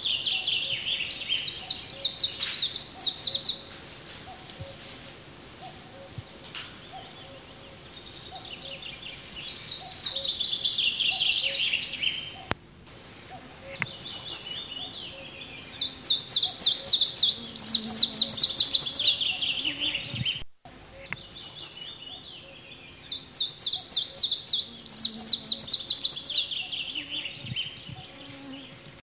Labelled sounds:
Greenish Warbler (Phylloscopus trochiloides)
- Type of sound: song